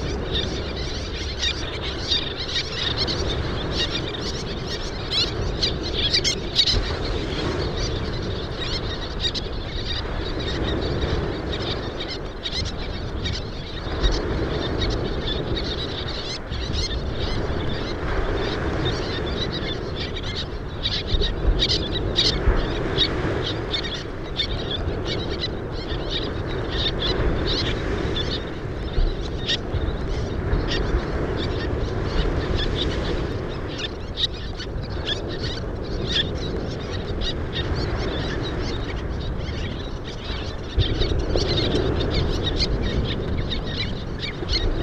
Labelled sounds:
Little Tern (Sternula albifrons)
- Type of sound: call